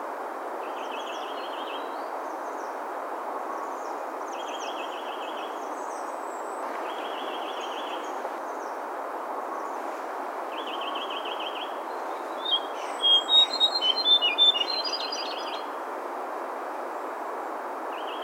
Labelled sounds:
Rusty-bellied Shortwing (Brachypteryx hyperythra)
- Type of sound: song